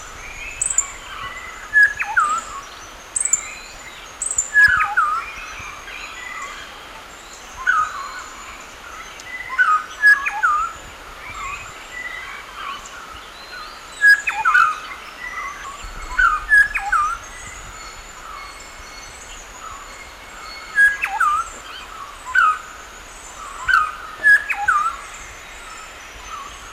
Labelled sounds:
Black-hooded Oriole (Oriolus xanthornus)
- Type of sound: song
- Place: Kudawa town, Ratnapura, Sabaragamuwa Province, Sri Lanka
- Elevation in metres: 300
- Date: 2007-03-05 13:00